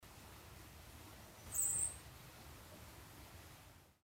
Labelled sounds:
Tickell's Thrush (Turdus unicolor)
- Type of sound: call
- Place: New Delhi, South Delhi, Delhi, India
- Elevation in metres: 240
- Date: 2017-02-01 10:30
- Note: One male bird sighted in the forest near a stream. The thin high pitched call was helpful in locating it